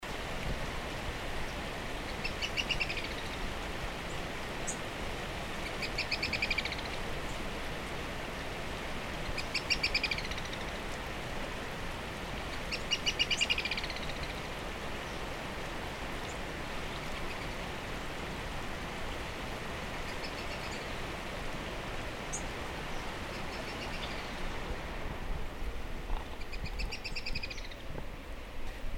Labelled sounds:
Creamy-crested Spinetail (Cranioleuca albicapilla)
- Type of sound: song
- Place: Urubamba, Cuzco 7 to 8 km from Ollyantaytambo on Occabamba road and up the Hill about 2 km, Peru
- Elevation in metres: 3400
- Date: 2010-12-29 12:30
- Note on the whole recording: The bird was in a thicket along a stream. Continuously calling but could not locate the bird. Later from home identified the caller as Creamy-crested Spinetail and identified by Gunnar and Ken Rosenberg and probably Tom Schulenberg